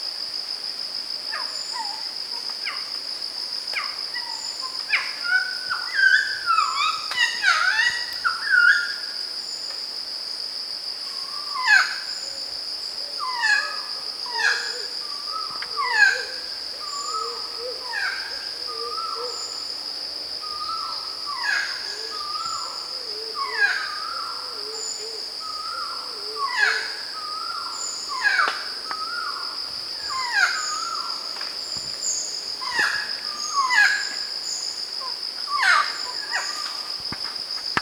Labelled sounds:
Helmeted Friarbird (Philemon buceroides)